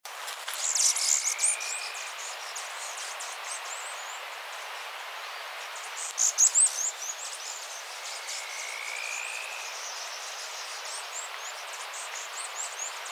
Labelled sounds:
Fiery-throated Metaltail (Metallura eupogon)
- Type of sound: call
- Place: Above Chilifruta, Junin dept., Peru
- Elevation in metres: 3700
- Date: 2008-06-16 06:30
- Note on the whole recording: Chase notes from at least two birds in brushy jalca